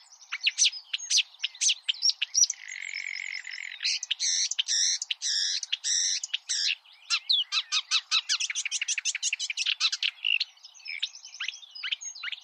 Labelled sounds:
Marsh Warbler (Acrocephalus palustris)
- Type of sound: song